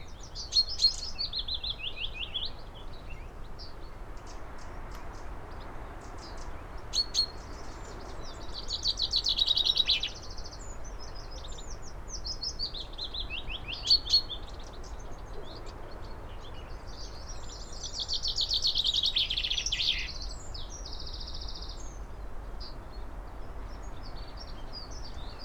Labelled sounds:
Common Chaffinch (Fringilla coelebs)